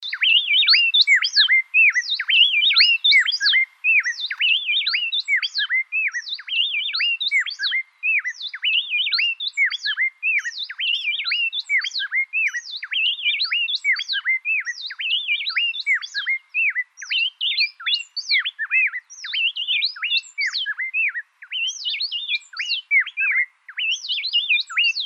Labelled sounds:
Plain-tailed Wren (Pheugopedius euophrys)
- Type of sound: song
- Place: Apalla-Andmarca road, Junín About 4 km from Apalla, Peru
- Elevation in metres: 3200
- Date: 2015-06-04 14:00